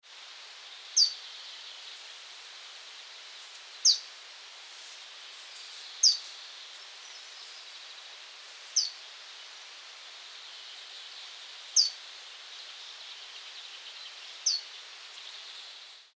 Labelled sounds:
Madagascar Pygmy Kingfisher (Corythornis madagascariensis)
- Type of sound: call
- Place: Ranomafana National Park, Madagascar
- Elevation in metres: 950
- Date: 2019-08-09